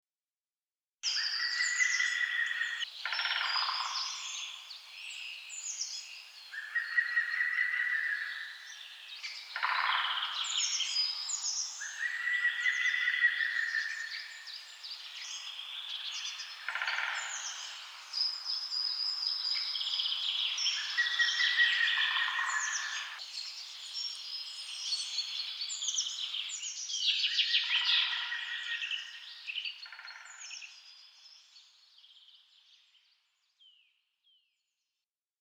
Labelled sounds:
European Green Woodpecker (Picus viridis)
- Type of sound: song
- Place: NSG Seeholz (near Dießen am Ammersee), Landsberg/L., Oberbayern, Bayern, Germany
- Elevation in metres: 550
- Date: 2017-02-19 10:25